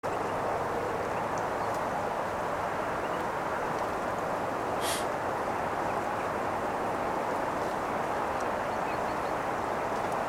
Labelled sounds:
Eurasian Bullfinch (Pyrrhula pyrrhula)
- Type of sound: aggressive chasing one another
- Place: Cheboksary, gorod Cheboksary, Chuvashia Republic, Russian Federation
- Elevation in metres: 150
- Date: 2015-01-15 12:30